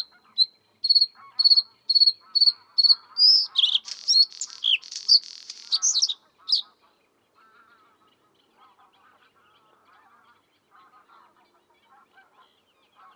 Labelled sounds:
Bluethroat (Luscinia svecica)
- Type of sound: song